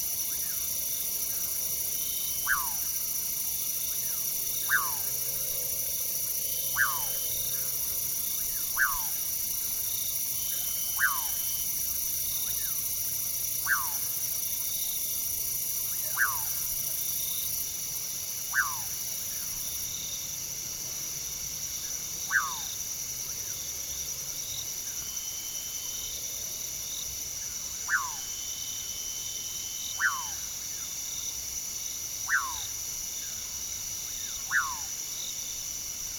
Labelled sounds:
Pauraque (Nyctidromus albicollis)
- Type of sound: call